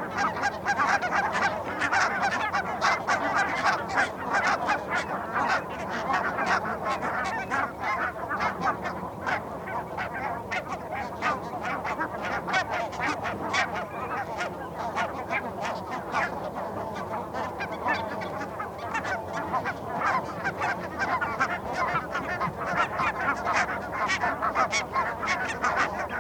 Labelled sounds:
Barnacle Goose (Branta leucopsis)